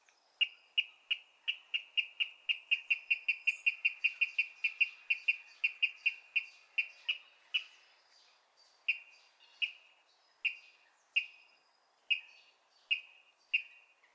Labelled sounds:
Water Rail (Rallus aquaticus)
- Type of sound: song
- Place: Hensies, Hainaut, Région wallonne, Belgium
- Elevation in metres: 20
- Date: 2016-02-11 08:00